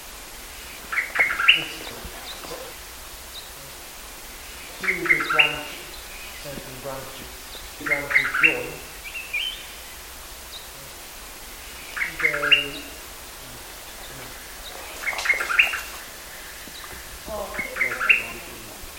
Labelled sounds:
Stripe-throated Bulbul (Pycnonotus finlaysoni)
- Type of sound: song
- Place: Nam Kading, Laos
- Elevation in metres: 500
- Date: 2015-02-02 16:00